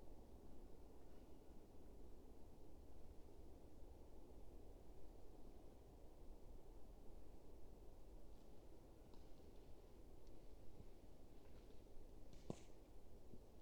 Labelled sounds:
Great Grey Owl (Strix nebulosa)
- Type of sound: song